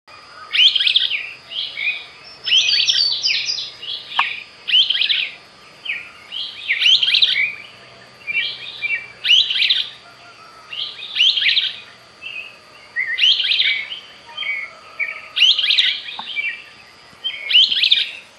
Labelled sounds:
Streaked Flycatcher (Myiodynastes maculatus)
- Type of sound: song
- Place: Santa Rita do Novo Destino, Goiás, Chácara Jayrson, Brazil
- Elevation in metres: 500
- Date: 2018-09-23 6:01